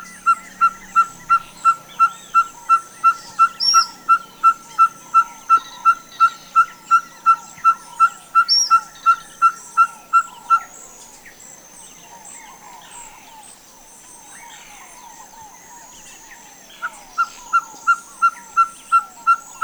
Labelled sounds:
Ferruginous Pygmy Owl (Glaucidium brasilianum)
- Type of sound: canto